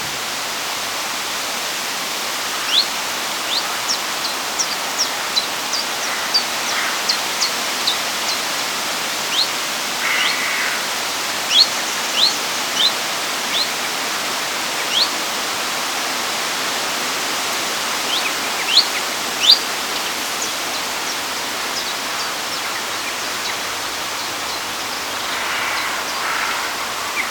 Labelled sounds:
Common Chiffchaff (Phylloscopus collybita)